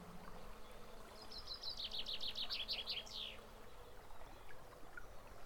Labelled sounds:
Common Chaffinch (Fringilla coelebs)
- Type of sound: song
- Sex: male
- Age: adult
- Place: Great Britain (near Wrench Green), North Yorkshire, England, United Kingdom
- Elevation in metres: 50
- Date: 2021-04-10 08:00